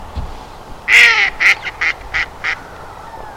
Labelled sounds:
Mallard (Anas platyrhynchos)
- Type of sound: call
- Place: Dacorum District (near Wilstone), Hertfordshire, England, United Kingdom
- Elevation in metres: 100
- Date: 2020-11-27 07:49